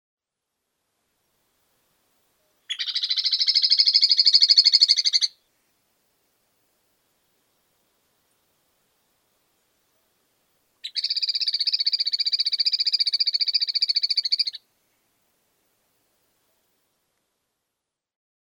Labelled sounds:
Checkered Woodpecker (Veniliornis mixtus)
- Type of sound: call
- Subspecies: mixtus
- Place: Estancia El Potrero (alrededores Puerto Unzue), Gualeguaychu_Entre Rios, Argentina